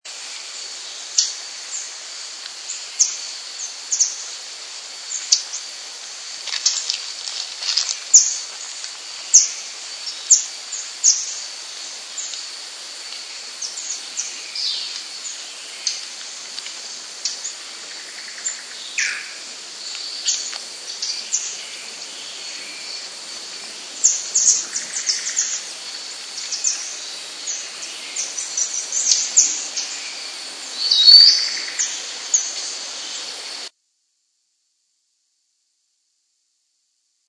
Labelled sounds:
Yellow-backed Tanager (Hemithraupis flavicollis)
- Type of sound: call
- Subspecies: melanoxantha
- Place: Mata do Xanguá, Us. trapiche, Rio Formoso, Pernambuco, Brazil
- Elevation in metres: 30
- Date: 2006-02-17 08:30
- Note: small flock on canopy of forest